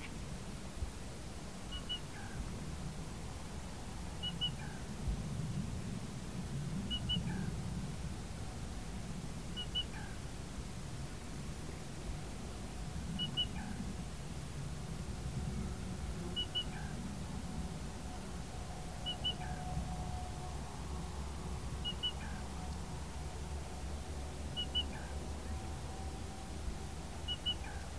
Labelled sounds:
Black Rail (Laterallus jamaicensis)
- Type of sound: song